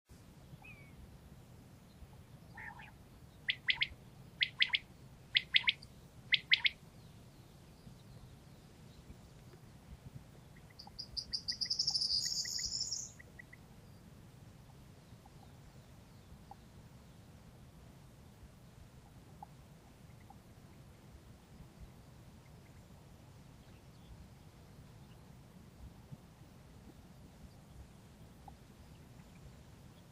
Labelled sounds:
Common Quail (Coturnix coturnix)
- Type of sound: song
- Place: Dahme-Spreewald (near Heidesee), Brandenburg, Germany
- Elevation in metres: 40
- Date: 2017-07-11 05:30